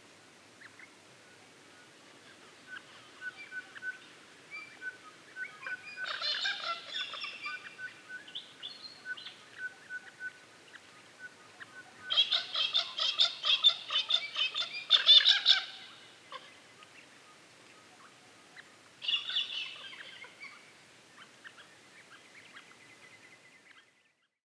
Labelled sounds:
Galah (Eolophus roseicapilla)
- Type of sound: call